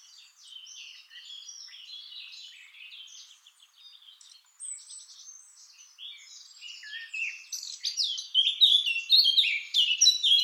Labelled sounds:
Eurasian Blackcap (Sylvia atricapilla)
- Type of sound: song